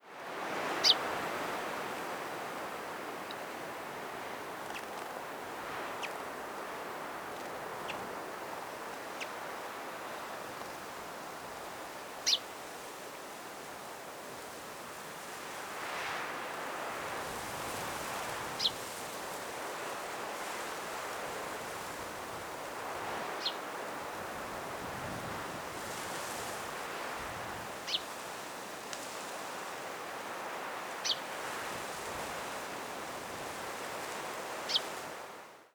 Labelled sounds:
Common Chaffinch (Fringilla coelebs)
- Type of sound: call, flight call
- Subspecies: spodiogenys
- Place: Sidi Hmada, Gouvernorat de Kairouan, Tunisia
- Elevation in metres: 1200
- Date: 2016-02-06 13:25